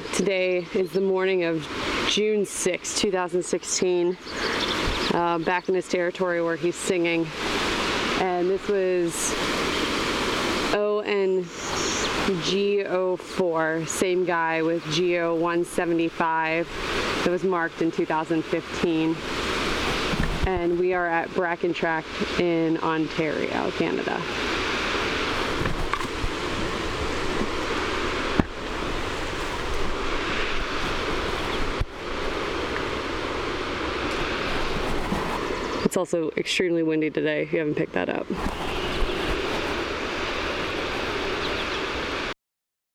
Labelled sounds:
Golden-winged Warbler (Vermivora chrysoptera)
- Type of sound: song